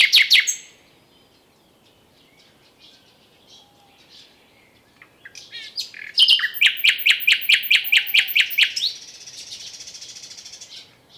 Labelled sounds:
Common Nightingale (Luscinia megarhynchos)
- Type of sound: song